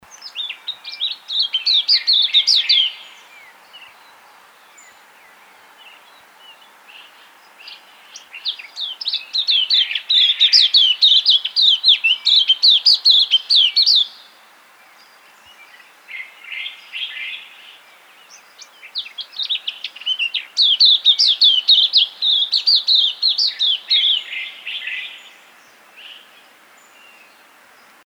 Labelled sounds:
Cape White-eye (Zosterops virens)
- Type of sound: song
- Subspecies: capensis
- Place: Kransvleipoort, Western Cape, South Africa
- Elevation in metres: 300
- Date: 2017-09-16